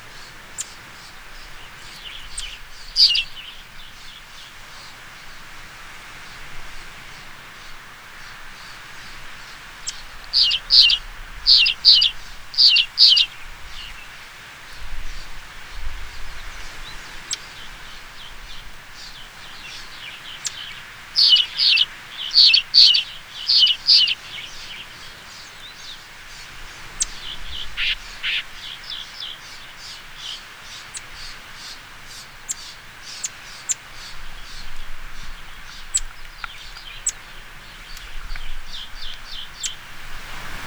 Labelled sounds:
Small Ground Finch (Geospiza fuliginosa)
- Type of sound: song
- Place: Espanola, Galapagos, Ecuador
- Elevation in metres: 120
- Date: 2024-02-27 16:17